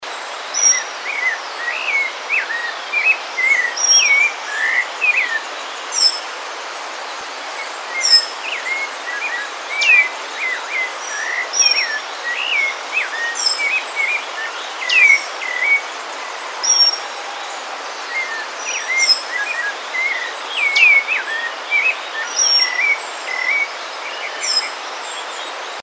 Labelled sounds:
Ecuadorian Thrush (Turdus maculirostris)
- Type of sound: song
- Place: Tandayapa Valley, Pichincha, Ecuador
- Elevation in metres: 1650
- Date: 2000-12-08 06:15